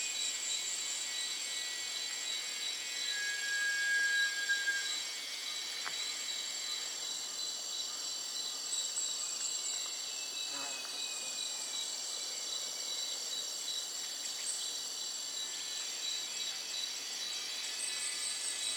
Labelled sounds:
Rail-babbler (Eupetes macrocerus)